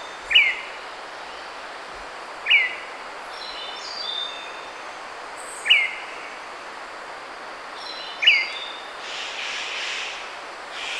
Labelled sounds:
Grey-breasted Wood Wren (Henicorhina leucophrys)